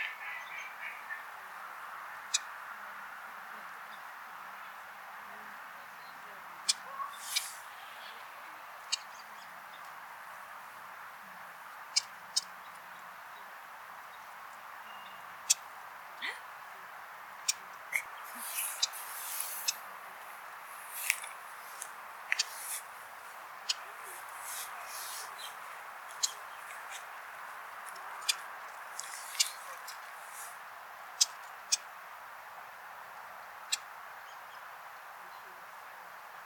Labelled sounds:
Marsh Wren (Cistothorus palustris)
- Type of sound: call